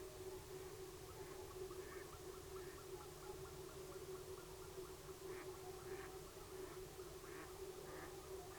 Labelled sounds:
White-tailed Eagle (Haliaeetus albicilla)
- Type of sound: call, song
- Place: Tjele, Viborg Municipality, Central Denmark Region, Denmark
- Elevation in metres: 10
- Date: 2024-02-26 01:30
- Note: 1,5 hour after midnight, from distance, but proberly a pair